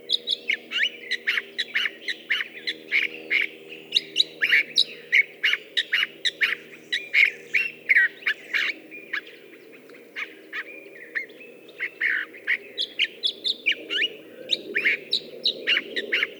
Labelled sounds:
California Thrasher (Toxostoma redivivum)
- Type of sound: song